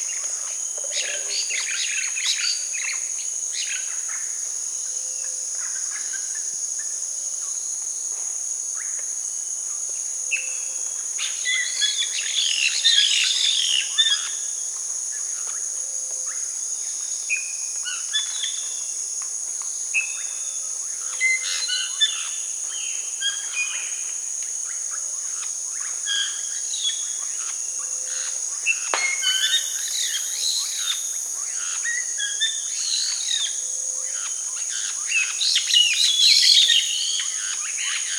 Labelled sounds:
Black-headed Parrot (Pionites melanocephalus)
- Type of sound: call, flight call, song
- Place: Sani Lodge, Sucumbíos, Ecuador
- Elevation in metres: 240
- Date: 2019-05-07 16:30